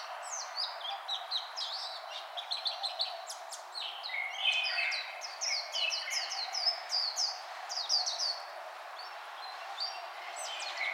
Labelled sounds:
Swinhoe's White-eye (Zosterops simplex)
- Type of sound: dawn song